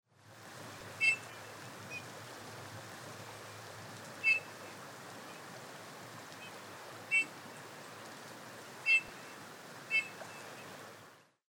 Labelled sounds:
Eurasian Bullfinch (Pyrrhula pyrrhula)
- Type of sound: call
- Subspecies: pyrrhula
- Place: Björn, Uppland, Sweden
- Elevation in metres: 0
- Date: 2011-10-25
- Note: Trumpet call